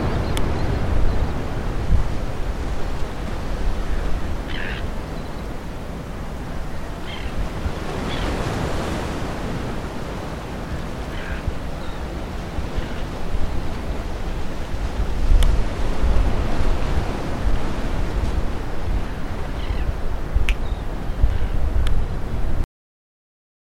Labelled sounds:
Greater Crested Tern (Thalasseus bergii)
- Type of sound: flight call